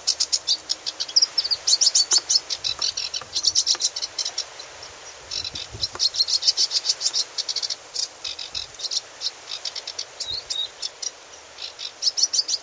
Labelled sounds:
Sedge Warbler (Acrocephalus schoenobaenus)
- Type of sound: song